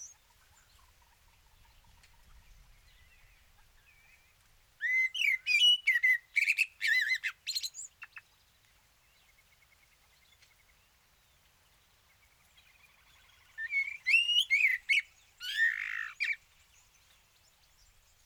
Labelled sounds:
Common Blackbird (Turdus merula)
- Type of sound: song